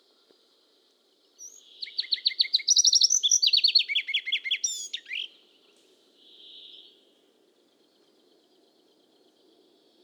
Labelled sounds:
Taiga Flycatcher (Ficedula albicilla)
- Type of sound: alarm call, call, song
- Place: Slyudyansky District, Irkutskaya oblast, Russian Federation
- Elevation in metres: 500
- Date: 2019-06-27 05:00